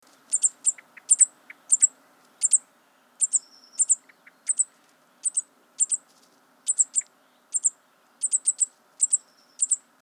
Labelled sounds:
Cirl Bunting (Emberiza cirlus)
- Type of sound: begging call
- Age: juvenile
- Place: Forêt Domaniale des Trois Pignons (near Arbonne-la-Forêt), Seine-et-Marne, Île-de-France, France
- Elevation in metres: 70
- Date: 2013-08-23 08:30
- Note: This juvenile stays always dissimulated in a bush